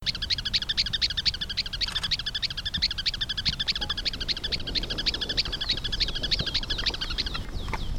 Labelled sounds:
Campo Miner (Geositta poeciloptera)
- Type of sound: song
- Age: adult
- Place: Barbacena, Minas Gerais, Brazil
- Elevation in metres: 1100
- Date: 2018-11-02 10:37